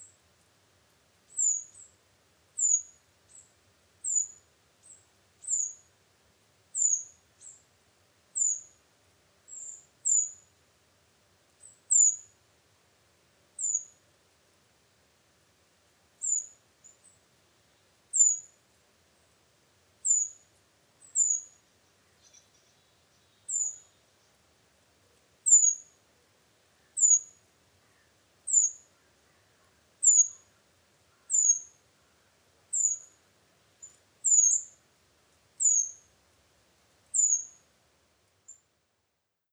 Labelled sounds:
Eurasian Treecreeper (Certhia familiaris)
- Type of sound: call